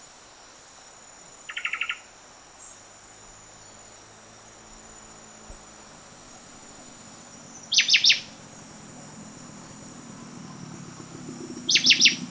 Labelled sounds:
Bay Wren (Cantorchilus nigricapillus)
- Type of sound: call